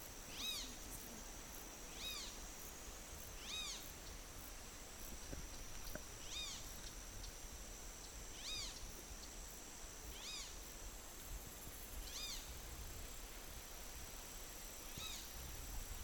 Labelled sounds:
Great Kiskadee (Pitangus sulphuratus)
- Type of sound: Call
- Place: TCU Research Station, Costa Rica
- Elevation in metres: 700
- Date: 2011-03-15 14:00
- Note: Forest edge, pair perched in the open